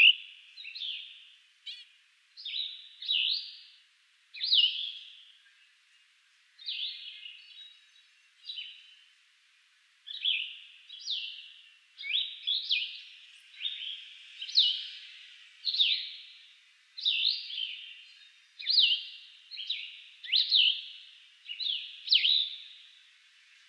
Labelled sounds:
Cassin's Vireo (Vireo cassinii)
- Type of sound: song